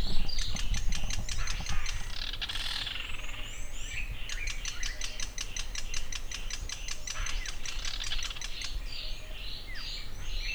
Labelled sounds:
Black-backed Puffback (Dryoscopus cubla)
- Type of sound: call
- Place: Mpala Safari Lodge, South Africa
- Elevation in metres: 360
- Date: 2018-11-11 05:57